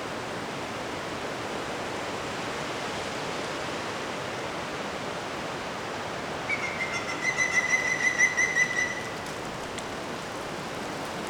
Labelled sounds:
Levaillant's Woodpecker (Picus vaillantii)
- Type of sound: song